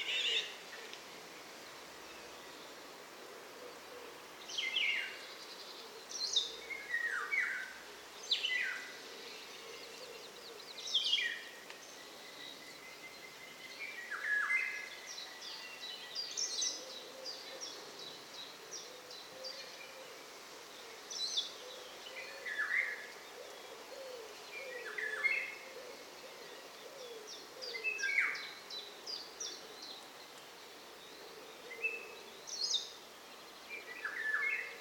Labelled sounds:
Eurasian Golden Oriole (Oriolus oriolus)